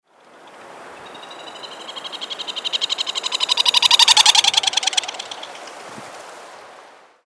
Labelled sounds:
Herald Petrel (Pterodroma heraldica)
- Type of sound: call
- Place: Motu, Isla de Pascua-Easter Island, Chile
- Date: 2003-03-04